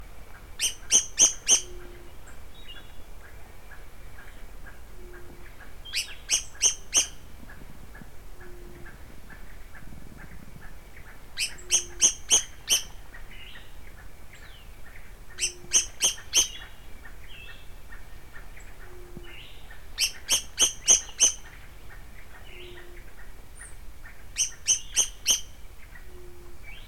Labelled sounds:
Streak-capped Treehunter (Thripadectes virgaticeps)
- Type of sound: song
- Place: Yacambu NP, Lara, Venezuela
- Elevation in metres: 1300
- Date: 1997-03-08 09:00
- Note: ID certainty 100%. (Archiv. tape 54 side A track 23 seq. B)